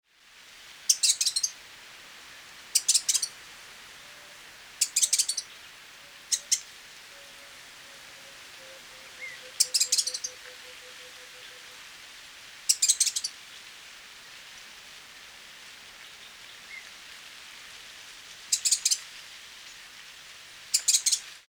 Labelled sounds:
African Dusky Flycatcher (Muscicapa adusta)
- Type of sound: call
- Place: Kalwelwa area, Mwinilunga, North-Western province, Zambia
- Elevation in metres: 1400
- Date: 2020-07-01
- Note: perhaps song?